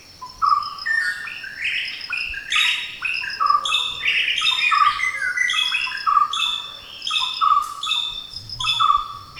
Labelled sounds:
Greater Racket-tailed Drongo (Dicrurus paradiseus)
- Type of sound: call
- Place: Adakkakundu, Malappuram, Kerala, India
- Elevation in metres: 90
- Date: 2019-03-17 06:41